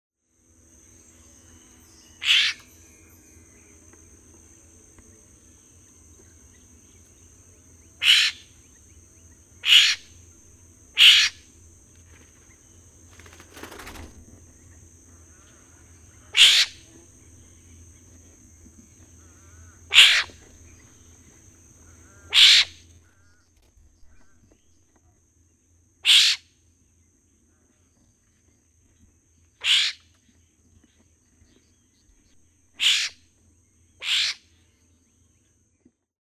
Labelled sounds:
Florida Scrub Jay (Aphelocoma coerulescens)
- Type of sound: call
- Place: Scrub Ridge Trail, Merritt Island NWR, Brevard County, Florida, United States
- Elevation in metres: 0
- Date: 2013-07-20 07:50
- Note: It called a few times and then landed on my parabula. It then called a few more times from my parabula. I had to lower the gain